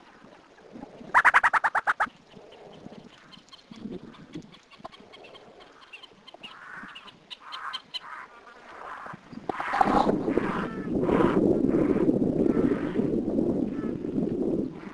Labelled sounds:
Burrowing Owl (Athene cunicularia)
- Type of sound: song
- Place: Llanos - Hato El Cedral, Venezuela
- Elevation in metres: 50